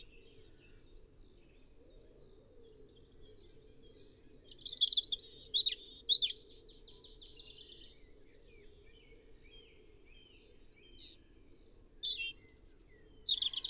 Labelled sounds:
European Robin (Erithacus rubecula)
- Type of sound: song